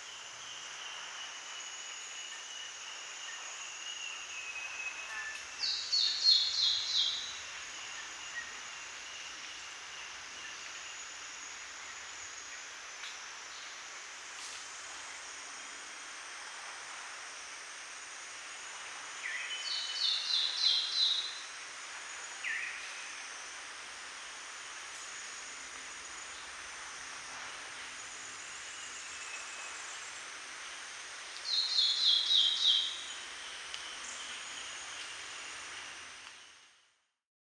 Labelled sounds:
Yellow-bellied Longbill (Toxorhamphus novaeguineae)